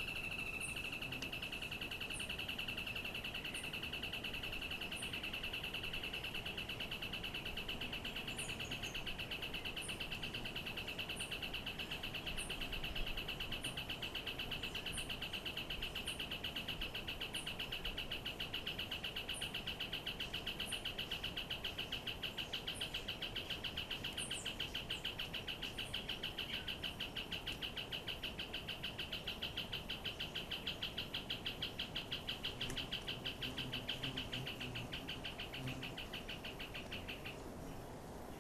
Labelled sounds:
Bolivian Tapaculo (Scytalopus bolivianus)
- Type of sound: song